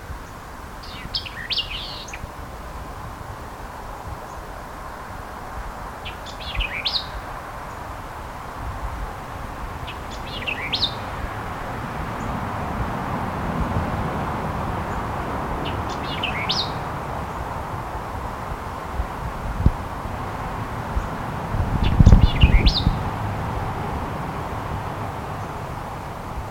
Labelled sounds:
White-eyed Vireo (Vireo griseus)
- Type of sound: song